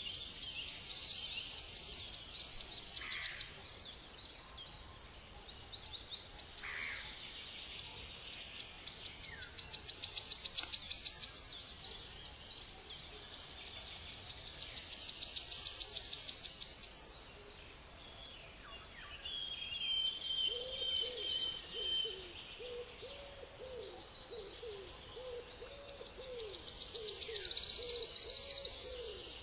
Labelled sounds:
Wood Warbler (Phylloscopus sibilatrix)
- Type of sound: song